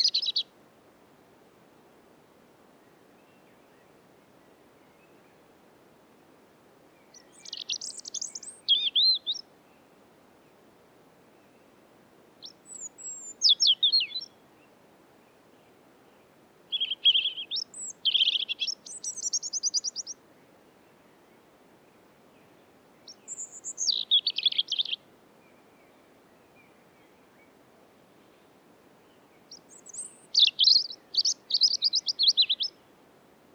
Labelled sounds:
European Robin (Erithacus rubecula)
- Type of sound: song